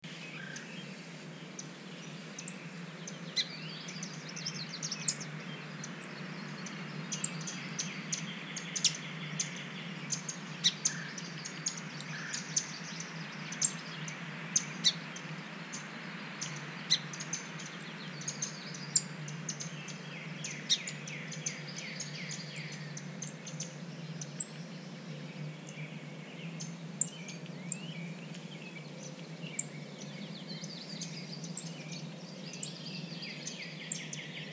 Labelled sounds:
Song Sparrow (Melospiza melodia)
- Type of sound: alarm call, call
- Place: Elsen's Hill, DuPage County, Illinois, United States
- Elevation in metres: 240
- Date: 2017-04-28 08:01
- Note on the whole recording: Agitated calls from a bird carrying nesting material